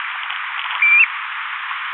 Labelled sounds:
Common Ringed Plover (Charadrius hiaticula)
- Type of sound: call
- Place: Kerry, County Kerry, Ireland
- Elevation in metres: 0
- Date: 2016-08-27 15:30
- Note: single call given by bird feeding with conspecifics along beach